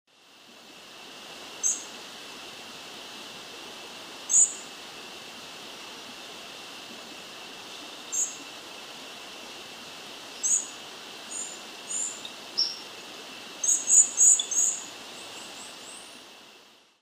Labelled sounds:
Ochre-breasted Tanager (Chlorothraupis stolzmanni)
- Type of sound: call
- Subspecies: dugandi
- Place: Esmeraldas: El Cristal Alto, Río Pachamama valley, Ecuador
- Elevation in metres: 1250
- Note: Moore et al. 2013: Bird Sounds of Ecuador DVD 2 or more birds. Edited